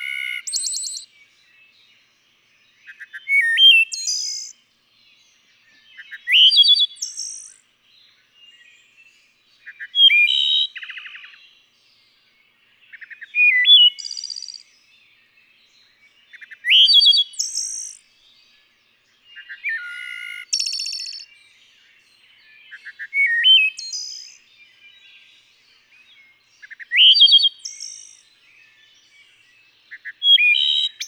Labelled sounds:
Wood Thrush (Hylocichla mustelina)
- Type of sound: dawn song